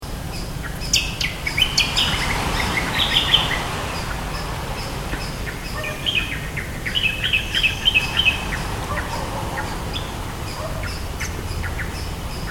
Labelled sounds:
Yellow-vented Bulbul (Pycnonotus goiavier)
- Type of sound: song
- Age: adult
- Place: Senggigi, West Lombok Regency, West Nusa Tenggara, Indonesia
- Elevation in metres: 0
- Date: 2002-07-16 17:00
- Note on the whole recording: Recorded late afternoon in hotel garden on beach; surf in background. Birds were active in palm trees. Recorded with Sony Minidisc recorder MZ-R700. Audio transferred to computer via an iMic and recorded in aiff format; normalized; later reprocessed to mp3